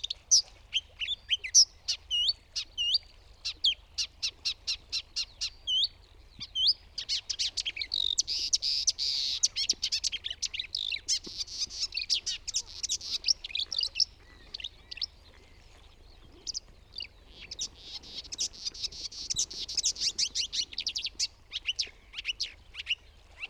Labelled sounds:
Marsh Warbler (Acrocephalus palustris)
- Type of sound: song